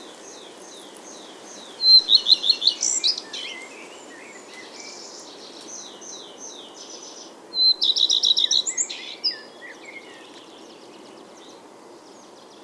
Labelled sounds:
Common Redstart (Phoenicurus phoenicurus)
- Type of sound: song